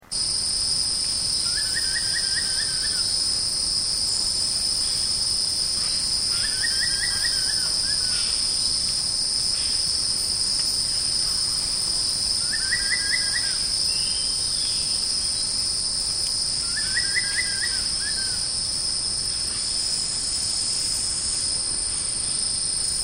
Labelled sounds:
Bright-rumped Attila (Attila spadiceus)
- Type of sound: song
- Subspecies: spadiceus
- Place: Sachavacayoc Lodge, Tambopata, Peru
- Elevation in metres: 270
- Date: 2003-09-22 14:30